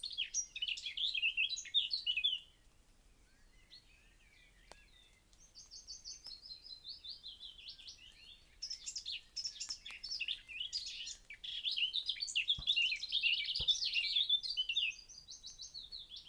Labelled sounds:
Eurasian Blackcap (Sylvia atricapilla)
- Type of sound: song